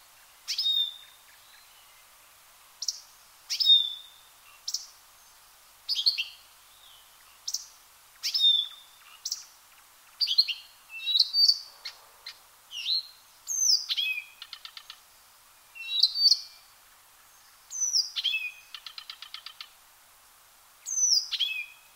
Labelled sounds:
Blyth's Reed Warbler (Acrocephalus dumetorum)